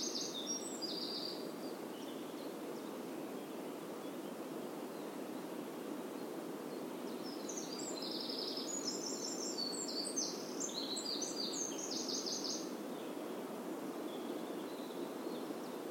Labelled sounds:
Eurasian Wren (Troglodytes troglodytes)
- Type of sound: song